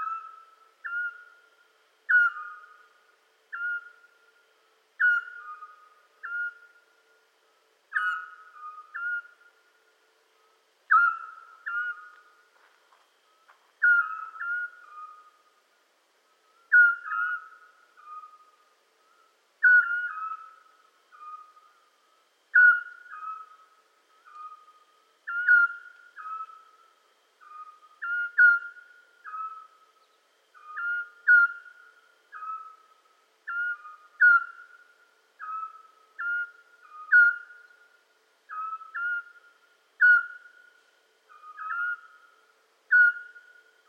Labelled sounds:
Eurasian Scops Owl (Otus scops)
- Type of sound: call